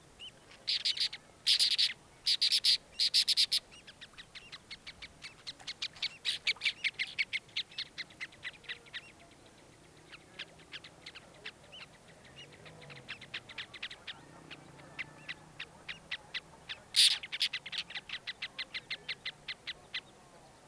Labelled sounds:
Egyptian Plover (Pluvianus aegyptius)
- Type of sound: call
- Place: Irikiri, fleuve Niger, Guinea
- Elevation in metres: 360
- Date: 2022-06-19 18:30